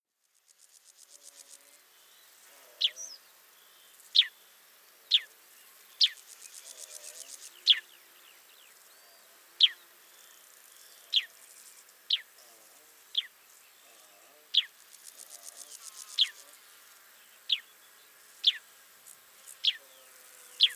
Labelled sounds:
Eurasian Tree Sparrow (Passer montanus)
- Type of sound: call
- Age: adult
- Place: Karcag, Karcag District, Jász-Nagykun-Szolnok, Hungary
- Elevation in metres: 80
- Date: 2021-07-06 8:51